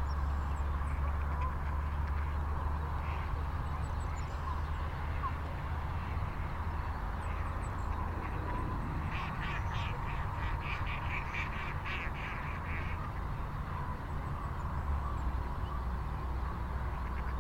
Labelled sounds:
Savannah Sparrow (Passerculus sandwichensis)
- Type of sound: song